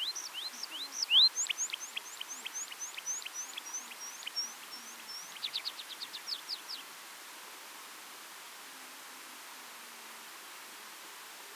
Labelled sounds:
Tree Pipit (Anthus trivialis)